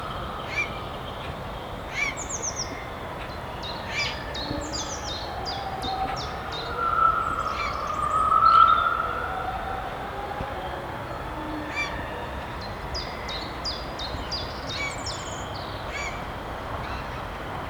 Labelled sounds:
Eurasian Jay (Garrulus glandarius)
- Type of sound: imitation
- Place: 4 Cantons Stade (near Villeneuve-d'Ascq), Nord, Hauts-de-France, France
- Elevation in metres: 40
- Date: 2022-03-23 10:05
- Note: Two birds seen. One imitating first a Common buzzard buteo buteo (not on recording) and then a Grey heron Ardea cinerea. Normalized at -3 dB